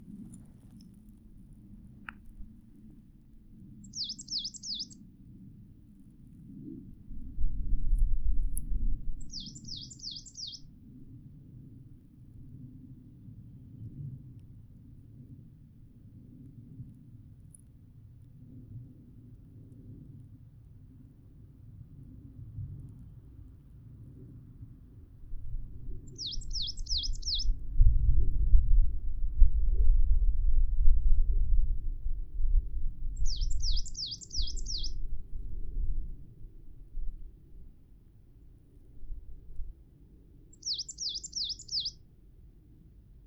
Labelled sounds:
Coal Tit (Periparus ater)
- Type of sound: song
- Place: Vezzano, Provincia di Trento, Trentino-Alto Adige, Italy
- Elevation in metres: 1100
- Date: 2017-03-11 12:00